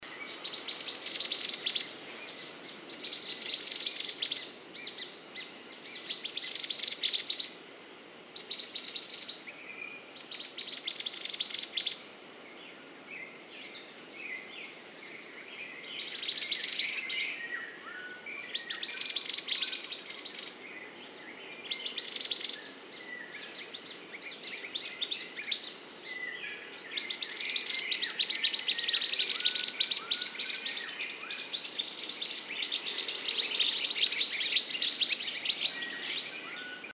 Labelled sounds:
Scarlet Minivet (Pericrocotus speciosus)
- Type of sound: call
- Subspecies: minythomelas
- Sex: male
- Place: Simeulue Timur, Kabupaten Simeulue, Aceh, Indonesia
- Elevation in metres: 20
- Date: 2019-09-02 07:58